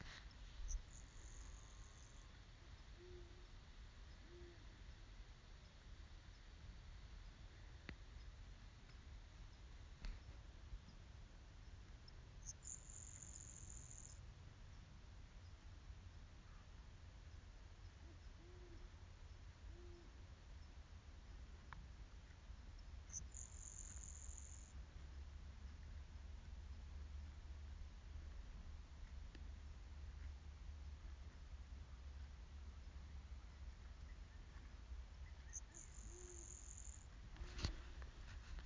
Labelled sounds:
Grasshopper Sparrow (Ammodramus savannarum)
- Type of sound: song
- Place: California (near Novato), Marin County, California, United States
- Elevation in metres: 360
- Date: 2017-04-18 19:54
- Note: The bird was seen and heard in a grassy pasture to the north of San Andreas Fire Rd. on Mount Burdell. The bird was witnessed foraging on the ground and skulking amongst the grass. The bird flew twice and was seen well upon landing. Buffy breast, flat head, pale median crown-stripe and dark brown lateral crown-stripes were clearly visible. Weather: calm and 59 F